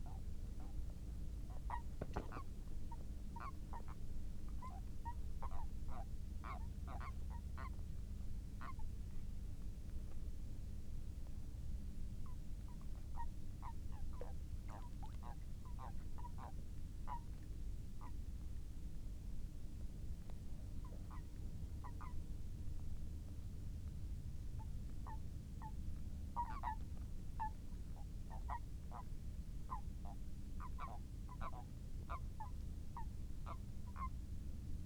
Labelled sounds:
Common Toad (Bufo bufo)
- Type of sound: advertisement call